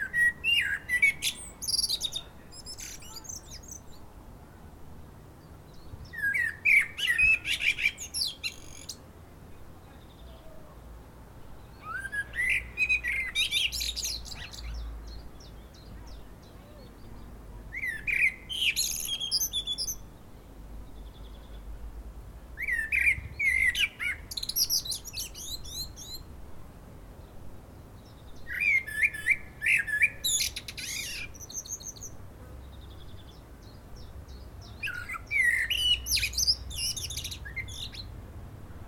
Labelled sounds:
Common Blackbird (Turdus merula)
- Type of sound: song